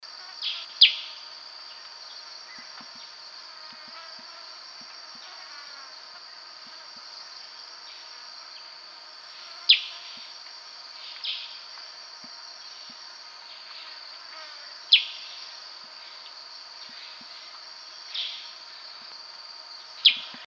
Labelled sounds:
Black-headed Bulbul (Brachypodius melanocephalos)
- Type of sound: call
- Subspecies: hyperemnus
- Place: Teupah Selatan, Kabupaten Simeulue, Aceh, Indonesia
- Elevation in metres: 60
- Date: 2019-08-31 06:31